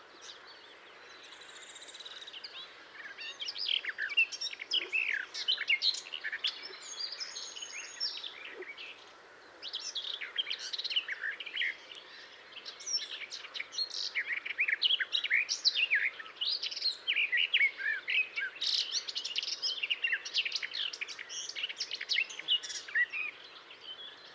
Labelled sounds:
Garden Warbler (Sylvia borin)
- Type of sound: song